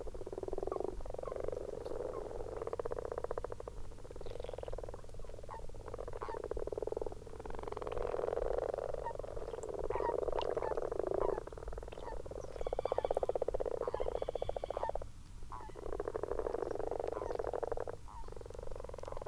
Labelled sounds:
Common Frog (Rana temporaria)
- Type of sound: advertisement call